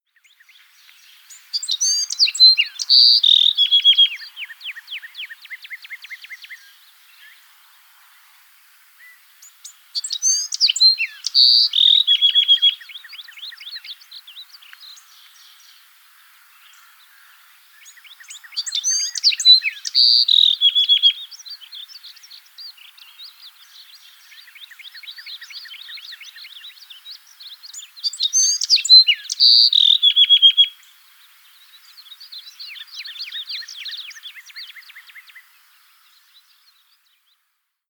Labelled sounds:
Bewick's Wren (Thryomanes bewickii)
- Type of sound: song
- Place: Texas: Kinney County; 5.3 km SE of Brackettville, Tim Ward Ranch, United States
- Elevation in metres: 340
- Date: 2015-05-02 08:00
- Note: oak forest edge near cattle pasture; Field Number: TX2015 JRS 02